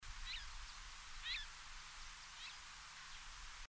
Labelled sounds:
White-winged Snowfinch (Montifringilla nivalis)
- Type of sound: flight call
- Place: Karwendelspitze, Mittenwald, Upper Bavaria, Bavaria, Germany
- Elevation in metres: 2300
- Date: 2017-06-20 12:00